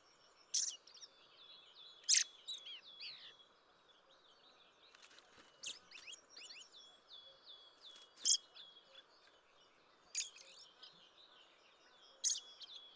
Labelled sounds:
Red-throated Thrush (Turdus ruficollis)
- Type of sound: song